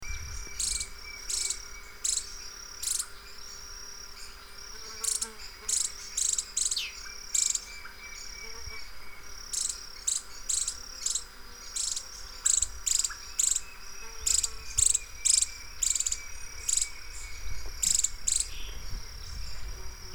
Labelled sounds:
Olive Spinetail (Cranioleuca obsoleta)
- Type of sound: song
- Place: Forestal Belga (Cruce Caballero), San Pedro, Misiones, Argentina
- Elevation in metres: 420
- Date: 2019-10-13 09:00
- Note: BLL520-33 "AVES ARGENTINAS/AOP Inventario Fauna"